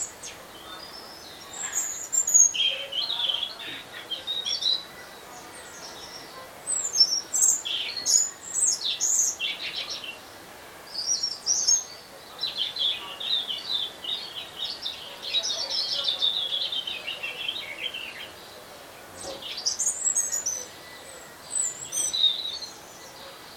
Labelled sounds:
European Robin (Erithacus rubecula)
- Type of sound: song